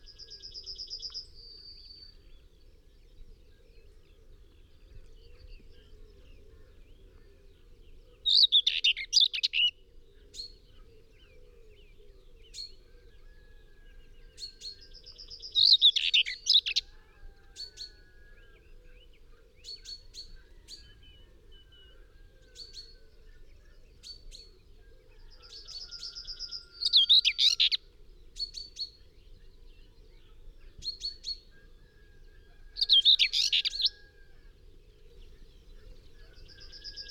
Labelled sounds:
Common Whitethroat (Curruca communis)
- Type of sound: song